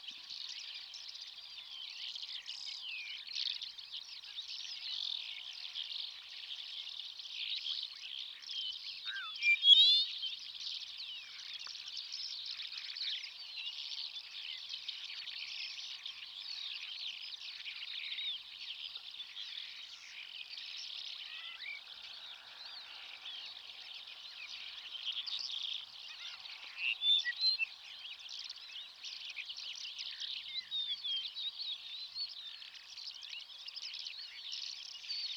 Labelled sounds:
Dupont's Lark (Chersophilus duponti)
- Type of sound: song